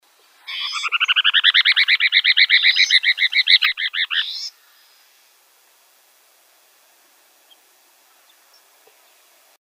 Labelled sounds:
Thick-billed Miner (Geositta crassirostris)
- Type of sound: song
- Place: Lomas de Lachay, Lima, Peru
- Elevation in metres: 550
- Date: 2011-01-16